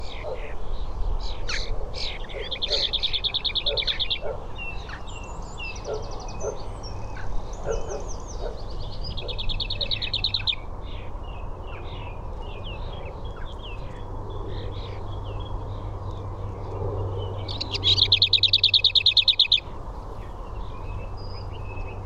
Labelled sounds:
Lesser Whitethroat (Curruca curruca)
- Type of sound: song
- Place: Ireland (near Arklow), Wicklow, County Wicklow, Ireland
- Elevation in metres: 20
- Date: 2021-05-24 10:00